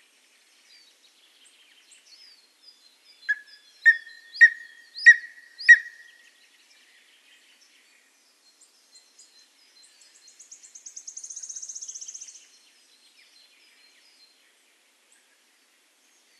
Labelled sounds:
Greater Spotted Eagle (Clanga clanga)
- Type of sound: call